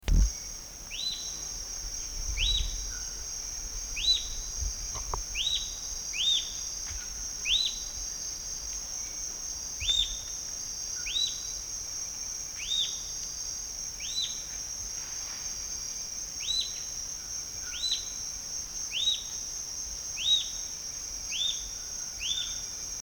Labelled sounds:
Olivaceous Woodcreeper (Sittasomus griseicapillus)
- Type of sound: call
- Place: Mbaracayu Forest Nature Reserve, Paraguay
- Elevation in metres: 230
- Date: 1997-12-05
- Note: Previously published on AVoCet as AV8153. Certainty: 100%. ID determined by: not specifically indicated; recordist normally sees birds recorded and indicates if any question; matches some XC cuts. GPS: estimate from Google Earth